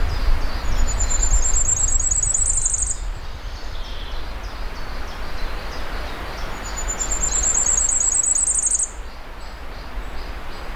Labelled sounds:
Common Firecrest (Regulus ignicapilla)
- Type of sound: song
- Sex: male
- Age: adult
- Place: Saint-Hubert, Luxembourg, Wallonie, Belgium
- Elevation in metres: 320
- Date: 2021-05-12 13:30